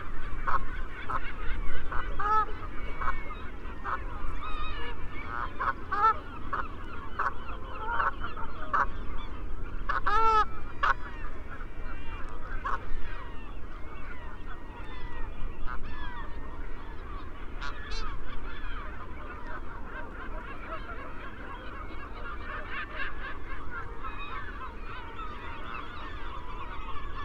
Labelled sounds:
Canada Goose (Branta canadensis)
- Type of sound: call